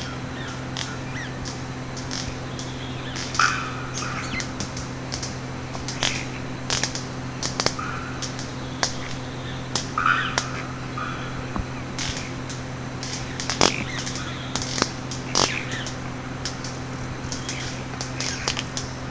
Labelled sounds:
White-bearded Manakin (Manacus manacus)
- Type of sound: lekking